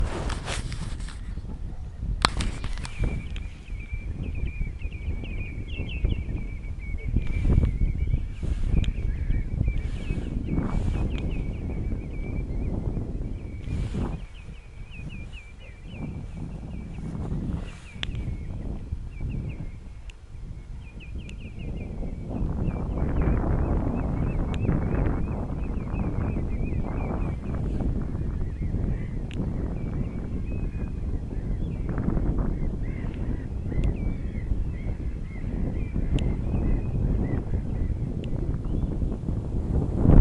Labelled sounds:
Common Redshank (Tringa totanus)
- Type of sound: alarm call, call, flight call
- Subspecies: totanus
- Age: adult
- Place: Gmina Kęty (near Malec), Powiat oświęcimski, Małopolskie, Poland
- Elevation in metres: 260
- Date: 2022-04-16 18:45
- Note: habitat: fishponds